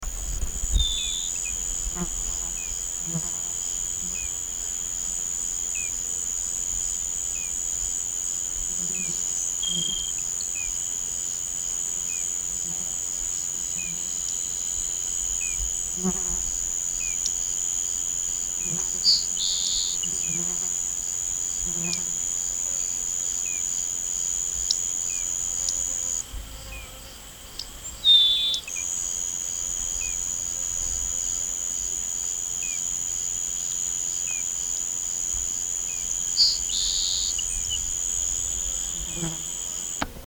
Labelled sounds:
Grassland Sparrow (Ammodramus humeralis)
- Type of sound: song
- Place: Aguara Nu, Paraguay
- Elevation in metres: 440
- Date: 1997-12-03
- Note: Previously published on AVoCet as AV8141. Certainty: 100%. ID determined by: not specifically indicated; recordist normally sees birds recorded and indicates if any question; matches knowns